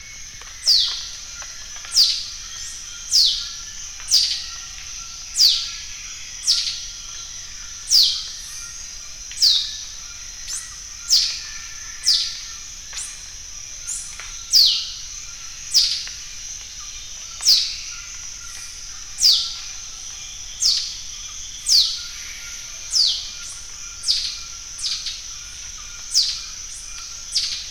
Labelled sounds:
Fulvous Shrike-Tanager (Lanio fulvus)
- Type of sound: song
- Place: Gareno Lodge, Napo, Ecuador
- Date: 2006-02-17 10:00
- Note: ID certainty 100%. (Archiv. tape 192 side B track 37 seq. A)